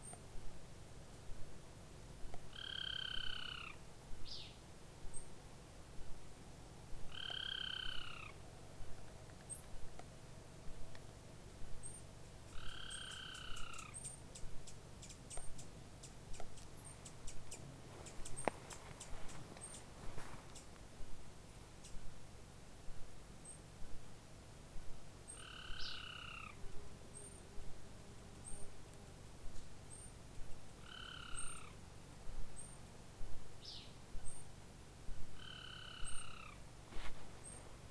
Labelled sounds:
Pale-bellied Tapaculo (Scytalopus griseicollis)
- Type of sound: call, song
- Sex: male
- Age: adult
- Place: Reserva Guaquira, Vereda Pueblo Nuevo, Ubaque, Cundinamarca, Colombia
- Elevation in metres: 2800
- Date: 2020-01-06 07:30
- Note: Male heard on forest edge of high andean forest close to the ground, deliving a long song maybe territorial?